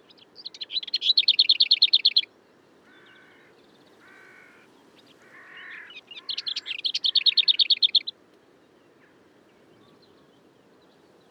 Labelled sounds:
Lesser Whitethroat (Curruca curruca)
- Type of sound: song